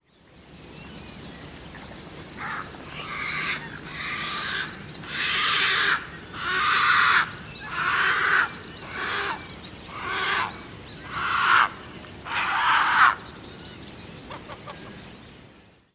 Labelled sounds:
Grey Heron (Ardea cinerea)
- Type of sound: call
- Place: Marjal dels Moros (Sagunt), Valencia, Comunidad Valenciana, Spain
- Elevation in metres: 0
- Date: 2020-06-23 07:23